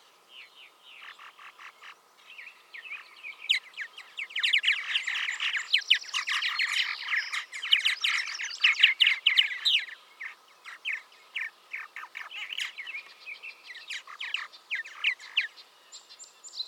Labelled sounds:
Purple Martin (Progne subis)